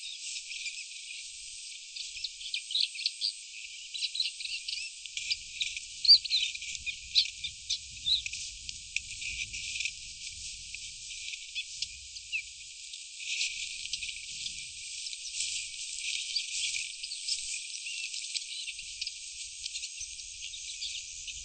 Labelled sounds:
Moustached Warbler (Acrocephalus melanopogon)
- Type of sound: song